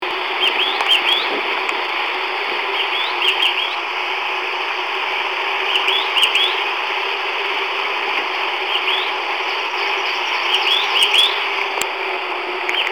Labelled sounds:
Green Shrike-babbler (Pteruthius xanthochlorus)
- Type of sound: call
- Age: adult
- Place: Lay Shi, Hkamti, Sagaing Region, Myanmar
- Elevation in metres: 420
- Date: 2012-03-16 06:30